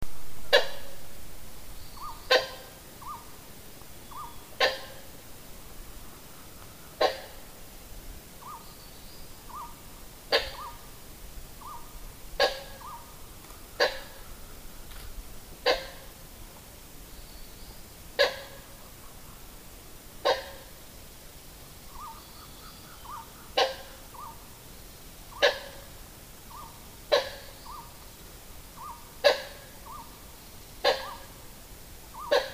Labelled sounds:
Rufous-necked Hornbill (Aceros nipalensis)
- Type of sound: call
- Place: Eaglenest Wildlife Sanctuary, Arunachal Pradesh, India
- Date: 2006-04-11